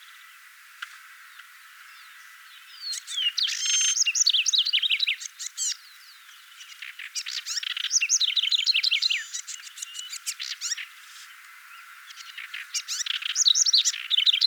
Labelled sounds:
House Wren (Troglodytes aedon)